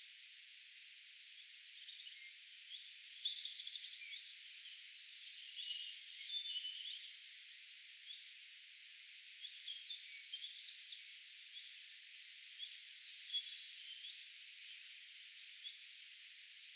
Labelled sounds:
European Robin (Erithacus rubecula)
- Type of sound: song